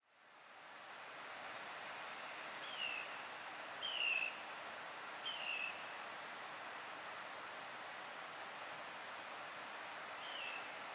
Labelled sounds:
Common Tern (Sterna hirundo)
- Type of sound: call, nocturnal flight call
- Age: juvenile
- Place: Stockholm, Stockholm Municipality, Stockholms län, Sweden
- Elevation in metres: 40
- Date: 2021-08-16 02:00
- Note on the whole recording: SM Mini